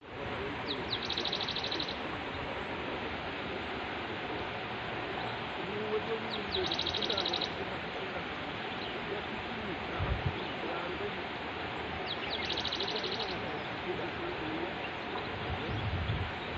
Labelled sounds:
Cinnamon Bracken Warbler (Bradypterus cinnamomeus)
- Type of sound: call
- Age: adult
- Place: Rongai, Rombo, Kilimanjaro Region, Tanzania
- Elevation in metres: 2000
- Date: 2021-03-07 12:01
- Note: near naromuru stream, sorounded with corn fields,yellow-crowned canary and african stonechat were seen nearby